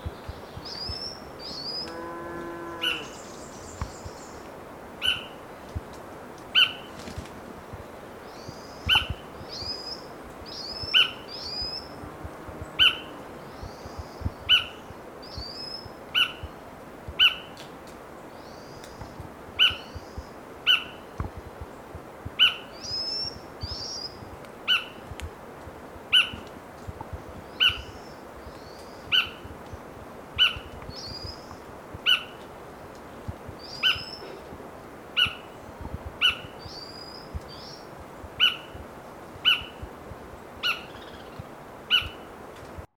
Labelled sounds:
Unicolored Tapaculo (Scytalopus unicolor)
- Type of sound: call